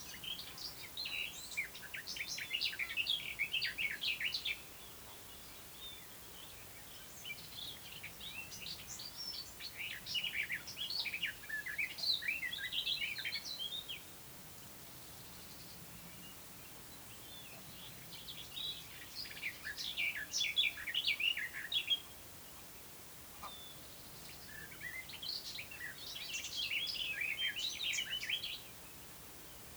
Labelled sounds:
Garden Warbler (Sylvia borin)
- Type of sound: song